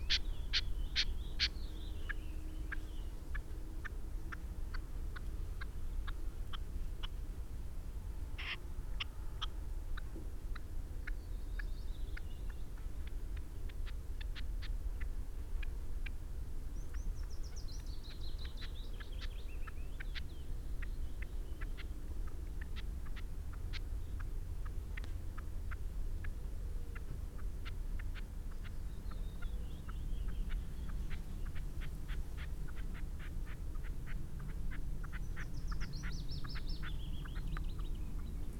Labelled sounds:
Red-legged Partridge (Alectoris rufa)
- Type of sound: call